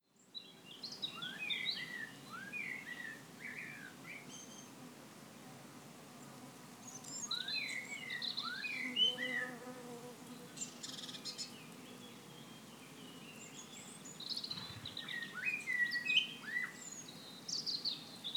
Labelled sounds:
Common Blackbird (Turdus merula)
- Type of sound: song
- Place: Cordes-sur-Ciel, Tarn, Occitanie, France
- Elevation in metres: 220
- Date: 2020-04-04 17:30
- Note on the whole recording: An excerpt from XC542215 (soundscape)